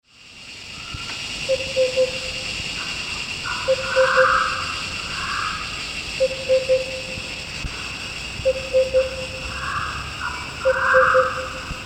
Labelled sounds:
Sunda Cuckoo (Cuculus lepidus)
- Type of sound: song
- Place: Mount Kinabalu, Sabah, Borneo, Malaysia
- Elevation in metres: 1700